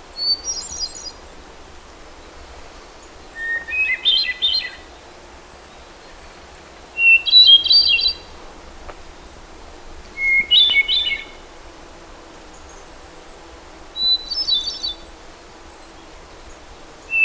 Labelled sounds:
Hermit Thrush (Catharus guttatus)
- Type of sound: song